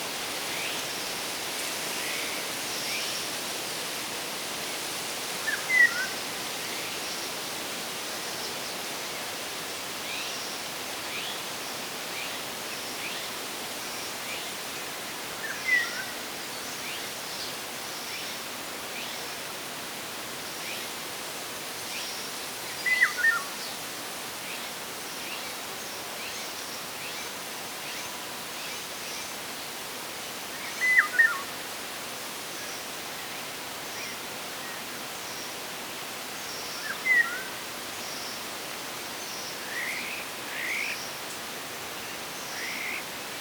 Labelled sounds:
Eurasian Golden Oriole (Oriolus oriolus)
- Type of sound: song